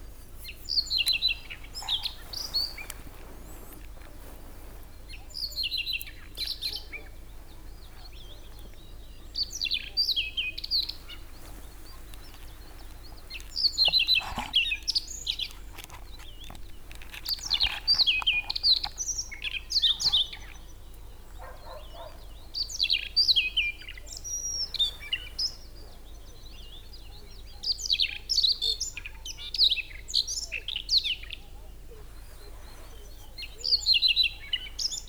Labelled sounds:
Siberian Rubythroat (Calliope calliope)
- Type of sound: song